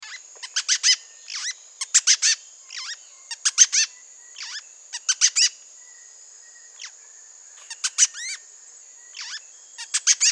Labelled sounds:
Brown Nunlet (Nonnula brunnea)
- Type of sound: call
- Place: Allpahuayo-Mishana Reserve, Loreto, Peru
- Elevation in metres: 150
- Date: 2009-12-29 07:30